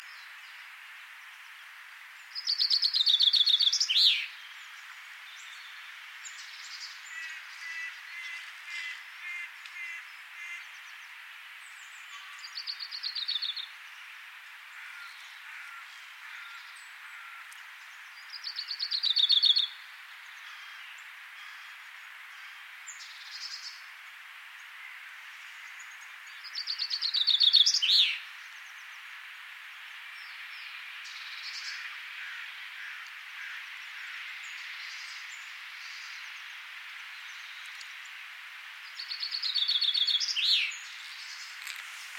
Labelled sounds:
Common Chaffinch (Fringilla coelebs)
- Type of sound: song
- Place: Kensington Garden, London, England, United Kingdom
- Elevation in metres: 30
- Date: 2016-02-26 07:30
- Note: Flocks of these introduced birds flying around in the park. Zoom H6 & Røde VideoMicro